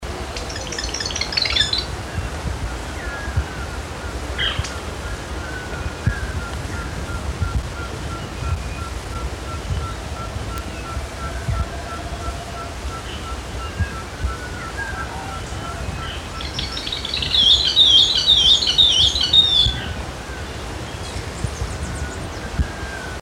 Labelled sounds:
Scarlet-bellied Mountain Tanager (Anisognathus igniventris)
- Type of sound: song
- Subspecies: erythrotus
- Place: Imbabura: Intag: Laguna Cuicocha-Apuela road, Ecuador
- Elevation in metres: 3050
- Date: 1995-01-09 07:15